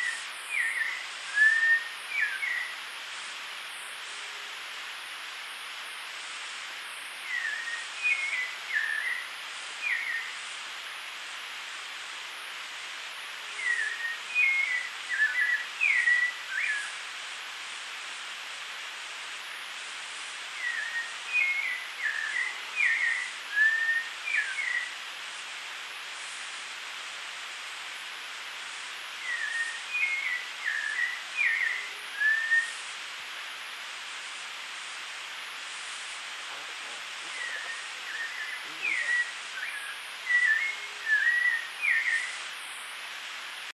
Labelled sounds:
White-necked Thrush (Turdus albicollis)
- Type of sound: song